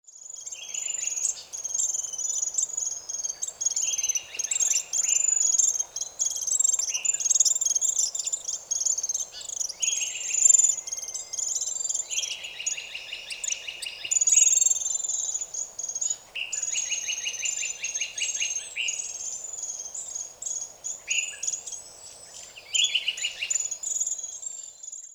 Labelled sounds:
Black-faced Warbler (Abroscopus schisticeps)
- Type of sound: song
- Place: Mishmi Hills, India
- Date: 2010-03-27